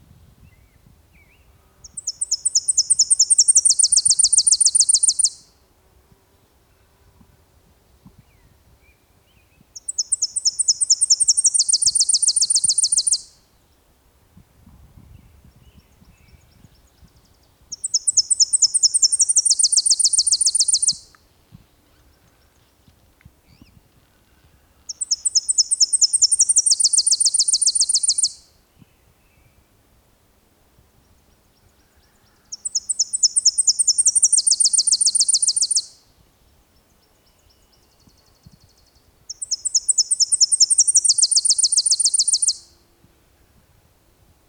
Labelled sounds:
Tennessee Warbler (Leiothlypis peregrina)
- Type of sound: song
- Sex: male
- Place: Brown-Lowery Provincial Park, Alberta, Canada
- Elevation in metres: 1300
- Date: 2017-06-19 06:28